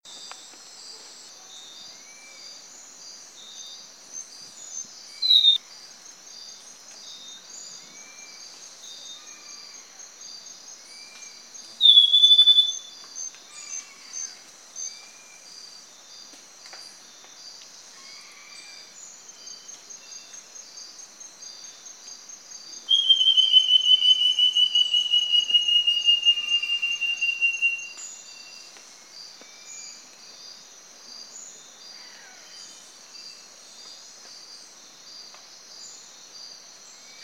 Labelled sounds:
Wing-banded Wren (Microcerculus bambla)
- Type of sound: song
- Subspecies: albigularis
- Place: Rio Bigal Biological Reserve, Orellana, Ecuador
- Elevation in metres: 950
- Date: 2017-11-05 17:00